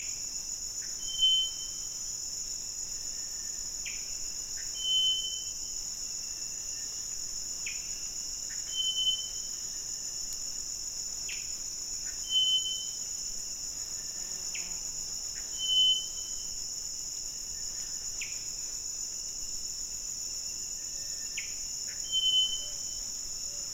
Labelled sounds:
Blackcap Illadopsis (Illadopsis cleaveri)
- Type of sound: song
- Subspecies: cleaveri
- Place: Parc National de la Forêt de Taï, Ivory Coast
- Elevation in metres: 130
- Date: 2015-03-05 09:00
- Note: Bird briefly seen